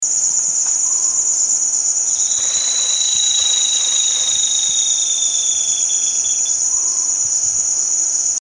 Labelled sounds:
Semicollared Puffbird (Malacoptila semicincta)
- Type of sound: song
- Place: Rio Chandless - Parque Estadual Chandless, Manoel Urbano - Acre, Brazil
- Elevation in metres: 180
- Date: 2019-05-07 07:00